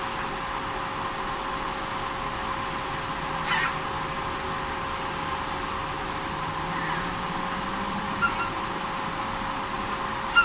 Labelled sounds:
Greater White-fronted Goose (Anser albifrons)
- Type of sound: nocturnal flight call